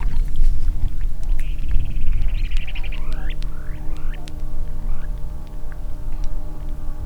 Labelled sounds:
White-fronted Plover (Charadrius marginatus)
- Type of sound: song
- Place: Antsiranana Urban, Antsiranana Province, Madagascar
- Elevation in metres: 0
- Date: 2021-02-26 10:12